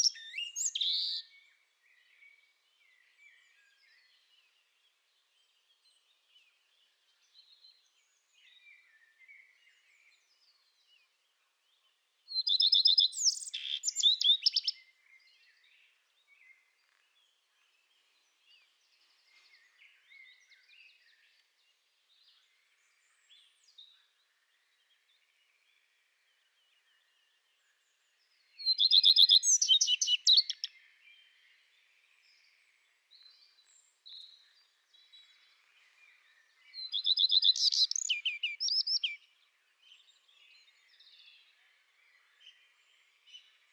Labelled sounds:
Common Redstart (Phoenicurus phoenicurus)
- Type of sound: song